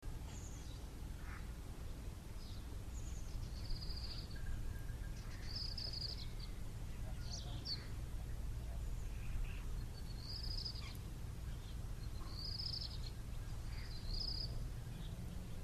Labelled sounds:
Black Redstart (Phoenicurus ochruros)
- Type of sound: song
- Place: Tó, Mogadouro, Bragança, Portugal
- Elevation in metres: 750
- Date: 2017-09-03 07:28